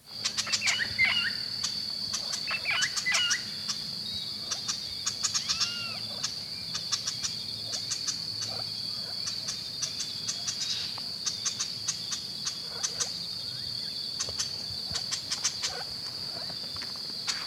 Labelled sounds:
Red-tailed Amazon (Amazona brasiliensis)
- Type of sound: call
- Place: Itanhaém, Sao Paulo, Brazil
- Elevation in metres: 0
- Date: 2004-08-11 17:00
- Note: ID certainty 100%. (Archiv. tape 335 side B track 8 seq. B)